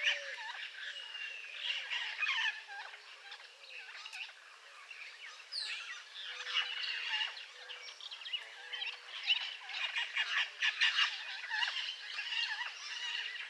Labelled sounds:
White-fronted Amazon (Amazona albifrons)
- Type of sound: call